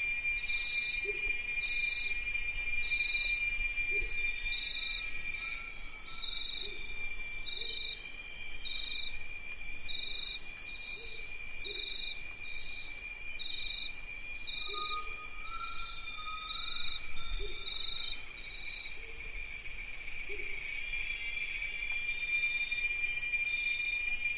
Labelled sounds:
Rufous Motmot (Baryphthengus martii)
- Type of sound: song